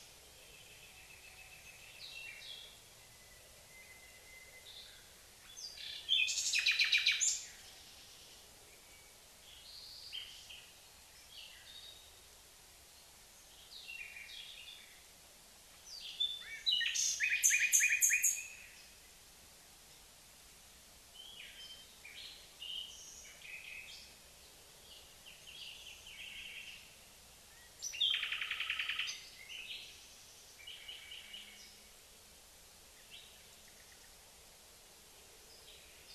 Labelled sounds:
Common Nightingale (Luscinia megarhynchos)
- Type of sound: song